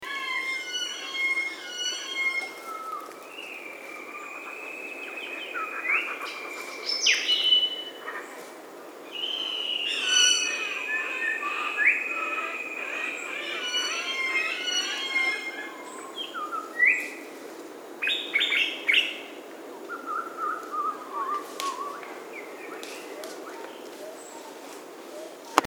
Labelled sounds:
Spangled Drongo (Dicrurus bracteatus)
- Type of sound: call
- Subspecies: carbonarius
- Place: Papau Barat, nr Lake Sentani, Jayapura, Indonesia
- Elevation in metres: 160
- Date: 2013-07-19 10:30